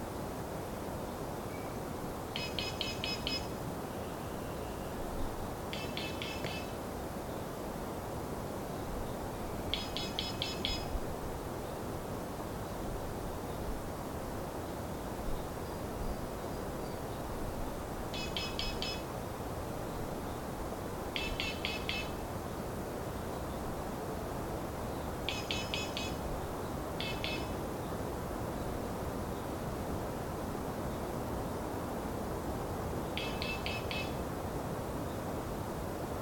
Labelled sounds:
Inca Jay (Cyanocorax yncas)